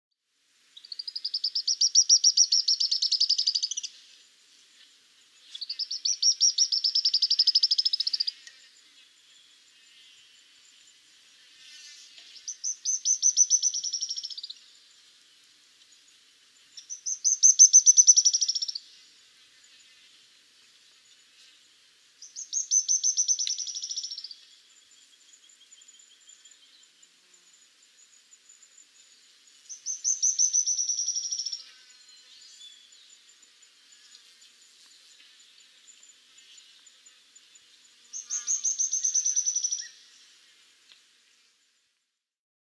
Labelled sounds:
Stripe-crowned Spinetail (Cranioleuca pyrrhophia)
- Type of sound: song
- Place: 20 km west of Taco Pozo, Salta, Argentina
- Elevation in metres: 20
- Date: 2013-10-21 18:00